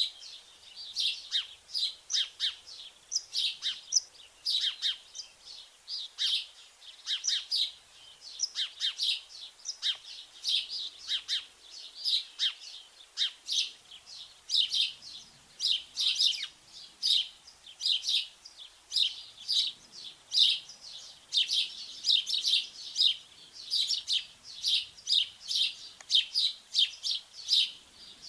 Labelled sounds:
House Sparrow (Passer domesticus)